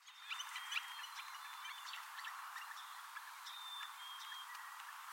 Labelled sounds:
Northern Flicker (Colaptes auratus)
- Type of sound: call
- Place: Peterborough, Peterborough County, Ontario, Canada
- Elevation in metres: 220
- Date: 2015-04-17 06:30
- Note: 4 northern flickers interacting above me in poplar tree